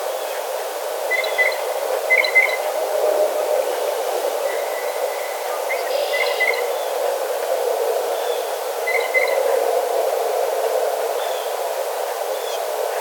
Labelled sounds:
Blue Jay (Cyanocitta cristata)
- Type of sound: call, pumphandle
- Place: Ernest Oros Nature Preserve, Avenel, New Jersey, United States
- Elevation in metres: 0
- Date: 2020-02-29 07:30